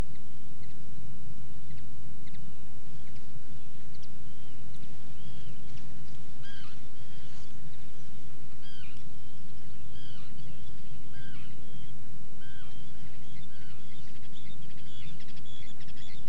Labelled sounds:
Arctic Tern (Sterna paradisaea)
- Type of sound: flight call
- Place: Carne, Wexford, County Wexford, Ireland
- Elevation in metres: 0
- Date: 2022-07-10 07:30